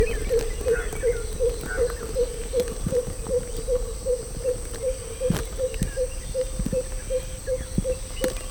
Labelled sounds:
Greater Coucal (Centropus sinensis)
- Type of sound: call
- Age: adult
- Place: Parison's tea estate, Thalapuzha 44, India
- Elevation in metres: 750
- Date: 2023-01-31 18:00